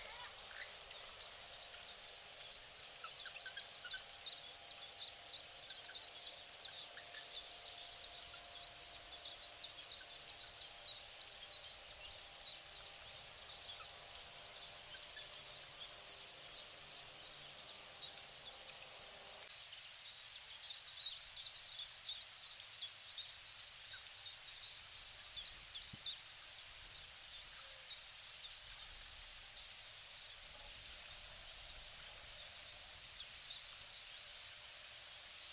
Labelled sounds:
Common Chiffchaff (Phylloscopus collybita)